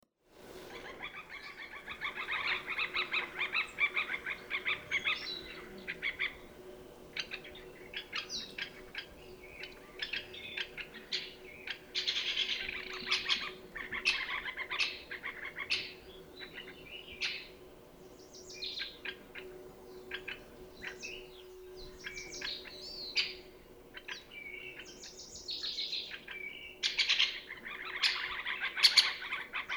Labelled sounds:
Great Spotted Woodpecker (Dendrocopos major)
- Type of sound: alarm call
- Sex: female, male
- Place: Sør-Odal, Hedmark, Norway
- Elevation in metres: 150
- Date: 2014-05-04 09:30
- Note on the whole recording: Most probably there was a Falco Subbuteo that created the anxiety